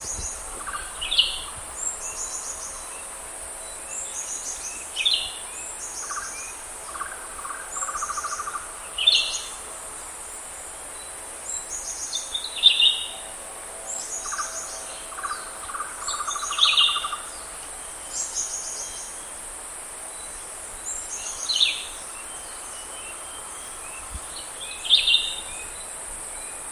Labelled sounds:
Javan Leafbird (Chloropsis cochinchinensis)
- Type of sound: call
- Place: Gunung Halimun NP, West Java, Indonesia
- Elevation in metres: 1300
- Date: 2014-09-28 08:00